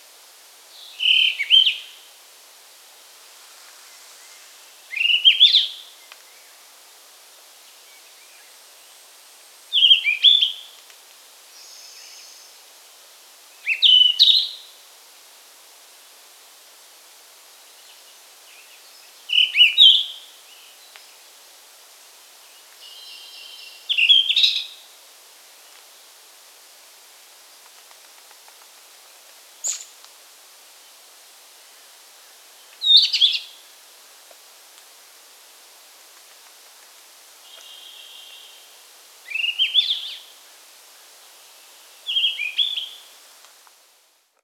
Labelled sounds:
Yellow-rumped Flycatcher (Ficedula zanthopygia)
- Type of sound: song